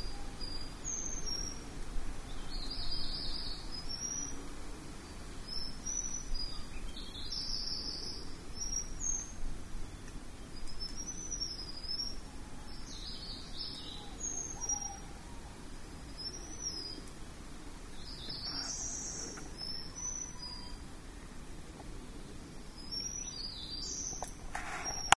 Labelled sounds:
Lompobattang Flycatcher (Ficedula bonthaina)
- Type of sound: song